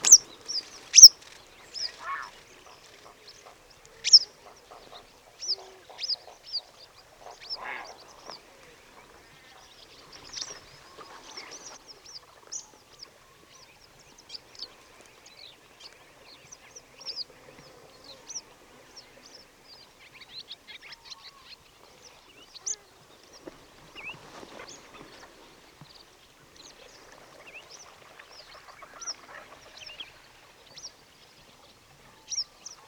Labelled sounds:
Western Yellow Wagtail (Motacilla flava)
- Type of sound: flight call
- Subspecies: leucocephala
- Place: Zereg, Khovd, Mongolia
- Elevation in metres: 1100
- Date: 2022-09-04 08:30